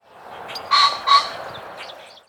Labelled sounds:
Common Pheasant (Phasianus colchicus)
- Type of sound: call
- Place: Dordt College Prairie, Sioux, Iowa, United States
- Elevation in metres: 430
- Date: 2011-07-07 06:38